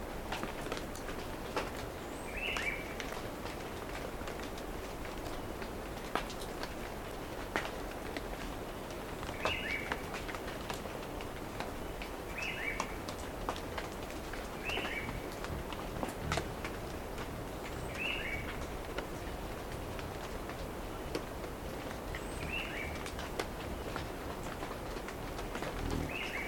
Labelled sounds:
Grey-breasted Wood Wren (Henicorhina leucophrys)